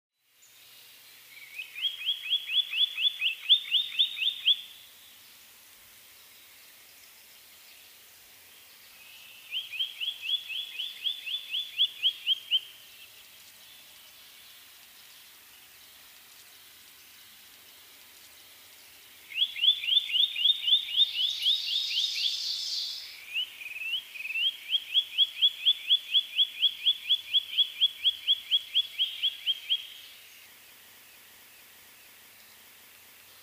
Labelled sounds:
Spotted Sandpiper (Actitis macularius)
- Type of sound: song
- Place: Springfield Nature Area, Vermont, United States
- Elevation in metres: 160
- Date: 2012-05-13 09:29
- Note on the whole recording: being active along the river